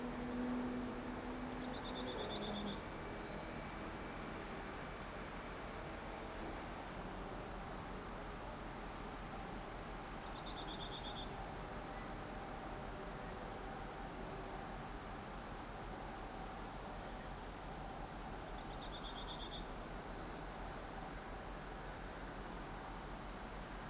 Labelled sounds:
Yellowhammer (Emberiza citrinella)
- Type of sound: song, subsong
- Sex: male
- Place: Aichtal nocmig, Stuttgart, Baden-Württemberg, Germany
- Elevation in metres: 380
- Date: 2023-07-22 04:45
- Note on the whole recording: High-Pass-filtered with frequency 300 Hz and roll-off 6 dB, shortened silence between phrases